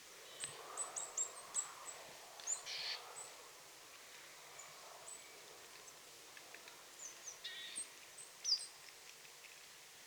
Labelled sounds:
Eurasian Nuthatch (Sitta europaea)
- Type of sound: flight call
- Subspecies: asiatica
- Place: Tosontsengel, Zavkhan, Mongolia
- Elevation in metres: 2100
- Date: 2022-09-07 14:00